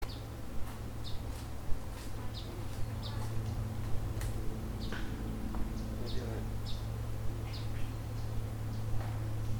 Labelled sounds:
Mangrove Warbler (Setophaga petechia)
- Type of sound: call
- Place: Playa Hermosa, Guanacaste Province, Costa Rica
- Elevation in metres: 30
- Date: 2017-01-22 17:00